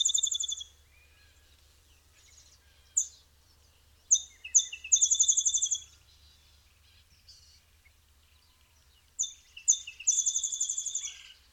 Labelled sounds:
Rufous-winged Sparrow (Peucaea carpalis)
- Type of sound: song